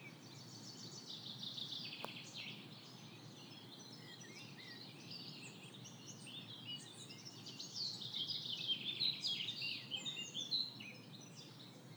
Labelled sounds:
Eurasian Blackcap (Sylvia atricapilla)